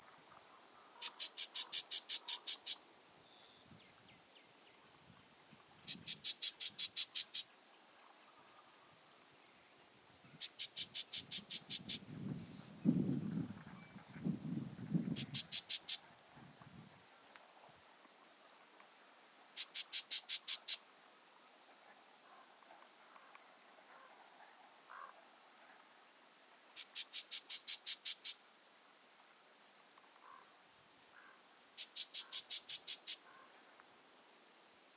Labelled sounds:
Black-tailed Gnatcatcher (Polioptila melanura)
- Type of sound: song
- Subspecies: lucida
- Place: Bill Williams River NWR, Arizona, United States
- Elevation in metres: 150
- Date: 2013-02-07 10:15